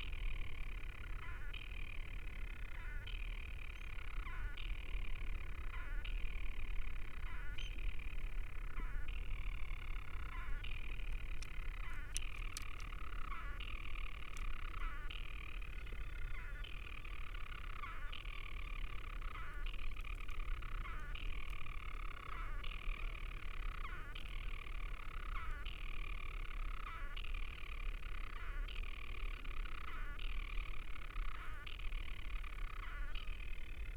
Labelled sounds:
European Storm Petrel (Hydrobates pelagicus)
- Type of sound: song